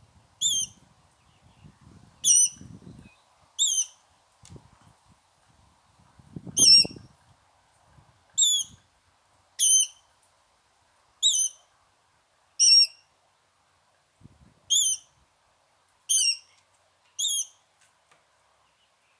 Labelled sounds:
Water Rail (Rallus aquaticus)